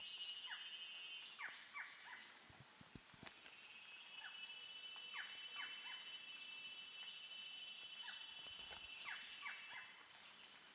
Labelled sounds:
Barred Forest Falcon (Micrastur ruficollis)
- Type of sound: call
- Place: Iracoubo, Petit Laussat, French Guiana
- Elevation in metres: 60
- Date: 2023-10-01 06:00
- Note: Uncommon call